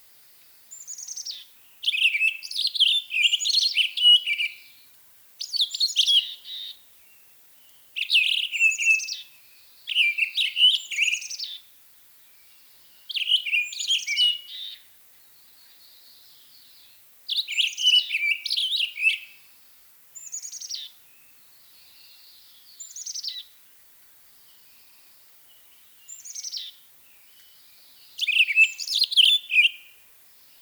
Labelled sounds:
Townsend's Solitaire (Myadestes townsendi)
- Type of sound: dawn song